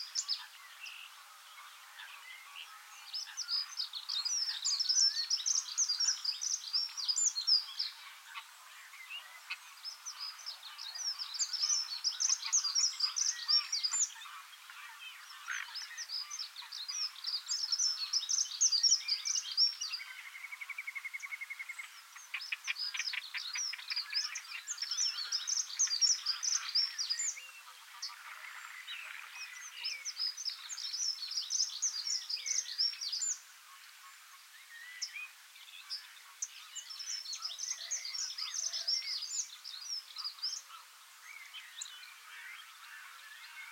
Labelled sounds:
Dunnock (Prunella modularis)
- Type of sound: song